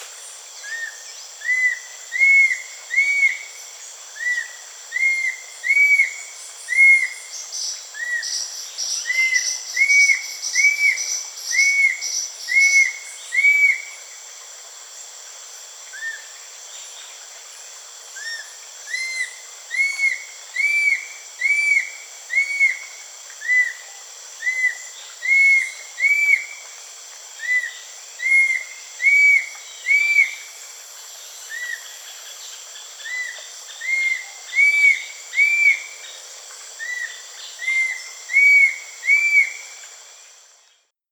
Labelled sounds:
Cinnamon Attila (Attila cinnamomeus)
- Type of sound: song
- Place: Reserva Natural Palmarí, Rio Javarí, AM, Brazil
- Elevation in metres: 80
- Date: 2018-10-22 08:30